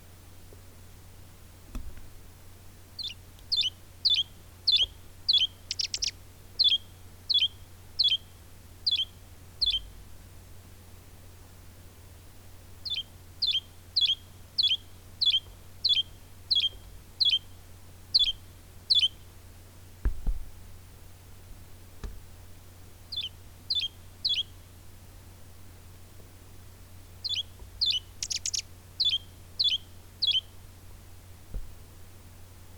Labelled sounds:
Black-hooded Sierra Finch (Phrygilus atriceps)
- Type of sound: song